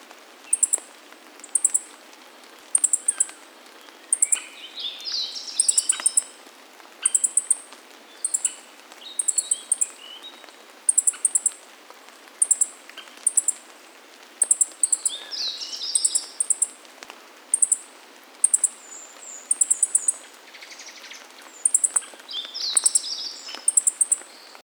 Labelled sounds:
Meadow Bunting (Emberiza cioides)
- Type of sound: call